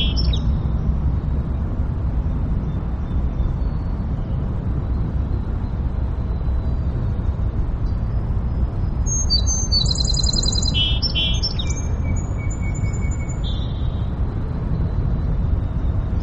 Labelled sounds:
Song Sparrow (Melospiza melodia)
- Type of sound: song